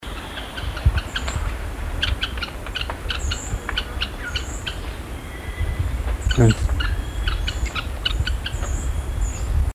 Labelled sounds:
Cardinal Myzomela (Myzomela cardinalis)
- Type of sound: call, chase calls
- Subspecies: pulcherrima
- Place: Solomon Islands Tawaitara 3 km E Kirakira, Makira, Solomon Islands
- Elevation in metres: 20
- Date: 2006-11-25 08:10